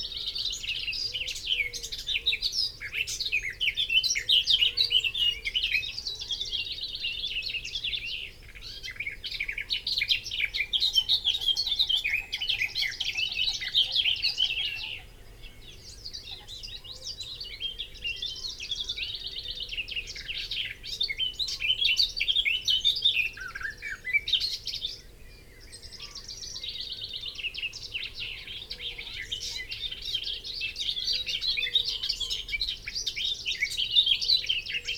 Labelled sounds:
Garden Warbler (Sylvia borin)
- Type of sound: song